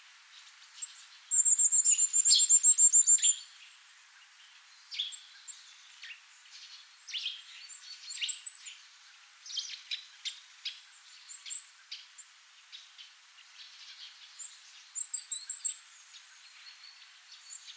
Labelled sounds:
Goldcrest (Regulus regulus)
- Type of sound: call